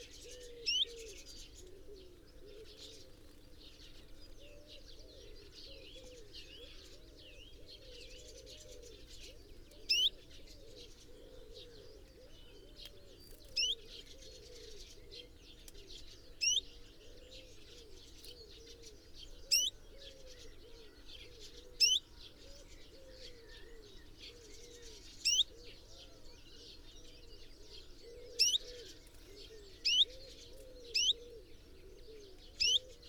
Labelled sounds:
Common Chiffchaff (Phylloscopus collybita)
- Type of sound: call